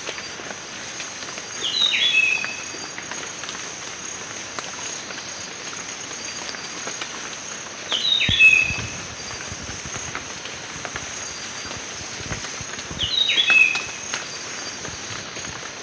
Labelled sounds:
White-breasted Wood Wren (Henicorhina leucosticta)
- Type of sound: song